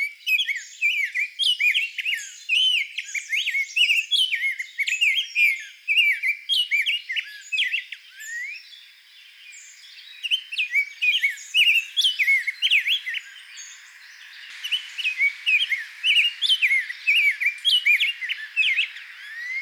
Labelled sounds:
Rose-breasted Grosbeak (Pheucticus ludovicianus)
- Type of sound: song